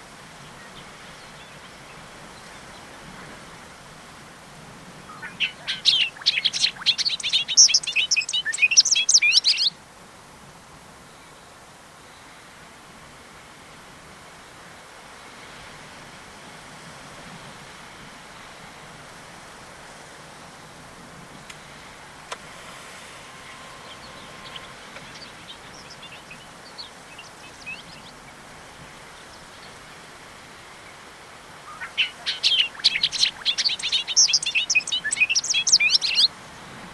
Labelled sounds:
Bobolink (Dolichonyx oryzivorus)
- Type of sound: song